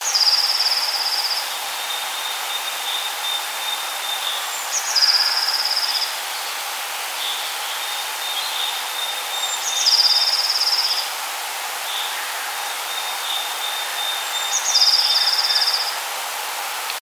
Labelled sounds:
Eurasian Blue Tit (Cyanistes caeruleus)
- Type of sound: song
- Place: Lesopark Shcholokovskiy Khutor (near Nizhnij Novgorod), Nizhny Novgorod Urban Okrug, Nizhegorodskaya oblast', Russian Federation
- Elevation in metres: 150
- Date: 2020-05-02 10:02
- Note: in a deciduous forest